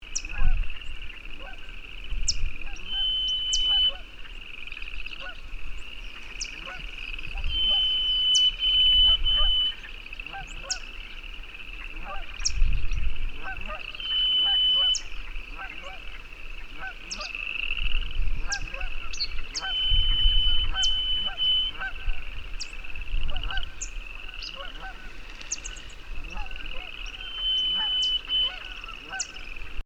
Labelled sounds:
Harris's Sparrow (Zonotrichia querula)
- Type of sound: song
- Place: Landing Lake, Churchill, MB, Canada
- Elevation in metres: 15
- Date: 2010-06-05 22:23